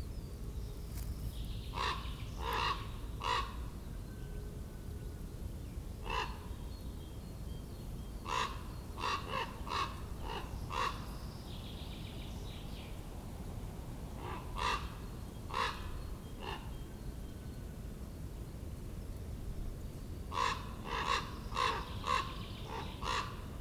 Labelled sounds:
Northern Raven (Corvus corax)